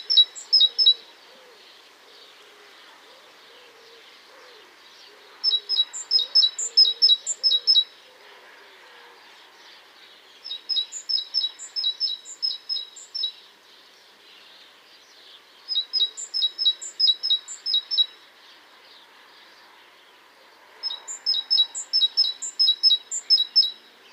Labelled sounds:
Great Tit (Parus major)
- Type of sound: song